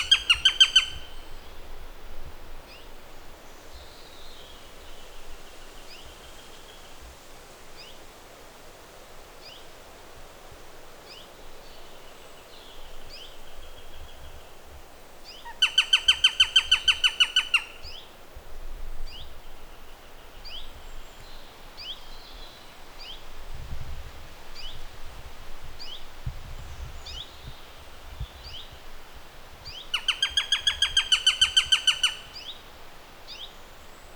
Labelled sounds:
Eurasian Sparrowhawk (Accipiter nisus)
- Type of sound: alarm call